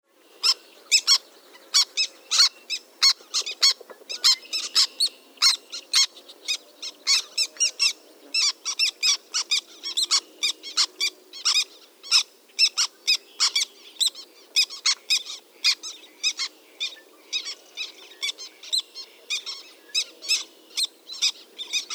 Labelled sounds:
Black Tern (Chlidonias niger)
- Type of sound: alarm call, flight call
- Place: Baie-du-Febvre, Nicolet-Yamaska, Québec, Canada
- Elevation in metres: 10
- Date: 2015-07-04 07:44
- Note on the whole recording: Ten individuals flying overhead. Habitat: marsh, shrubland, field